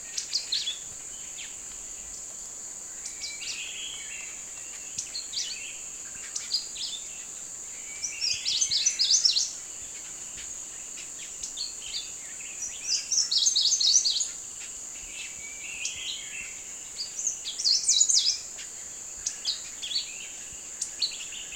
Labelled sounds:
Claudia's Leaf Warbler (Phylloscopus claudiae)
- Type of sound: song